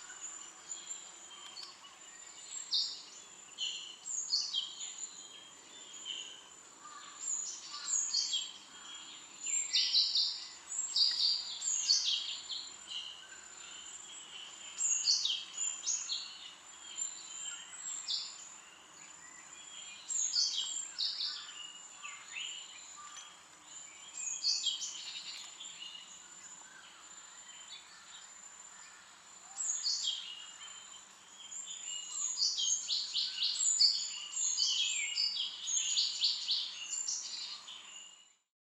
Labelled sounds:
Cinereous Tit (Parus cinereus)
- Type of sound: song